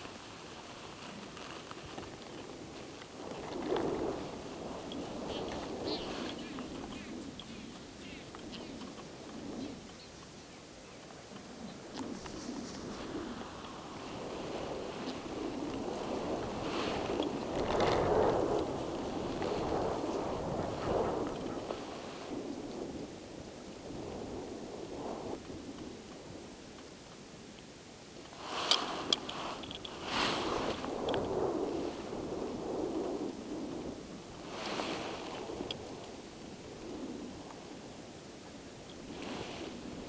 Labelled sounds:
Great Skua (Stercorarius skua)